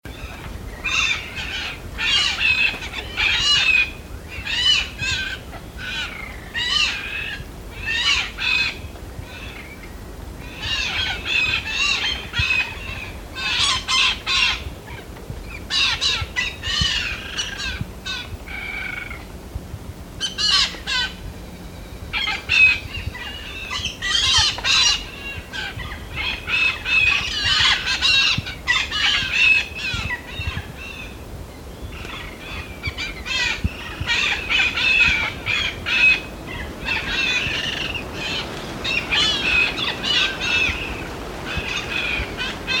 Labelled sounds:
Golden-plumed Parakeet (Leptosittaca branickii)
- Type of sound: call
- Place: Zamora-Chinchipe: Reserva Tapichalaca, Ecuador
- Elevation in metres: 2640
- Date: 2023-11-01 06:26